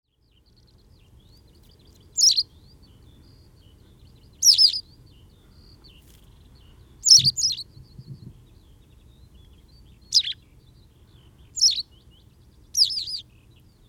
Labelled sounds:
White Wagtail (Motacilla alba)
- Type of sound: song
- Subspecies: alba
- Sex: male
- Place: Hulsig Hede, Skagen, Frederikshavn Municipality, North Denmark Region, Denmark
- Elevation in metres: 10
- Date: 2022-04-27 15:00
- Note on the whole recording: Male singing from the roof